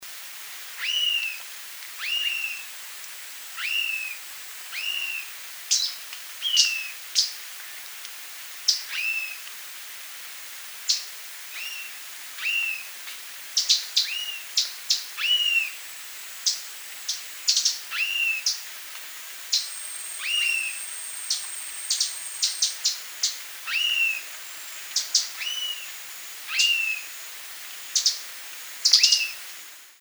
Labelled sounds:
Black-throated Antbird (Myrmophylax atrothorax)
- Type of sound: call
- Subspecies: atrothorax
- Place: São Gabriel da Cachoeira, Amazonas, Brazil
- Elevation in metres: 70
- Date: 1998-12-18 11:13